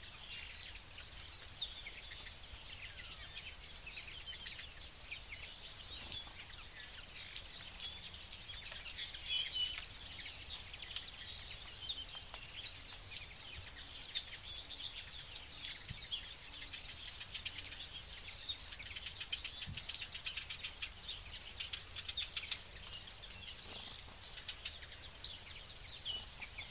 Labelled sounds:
Common Linnet (Linaria cannabina)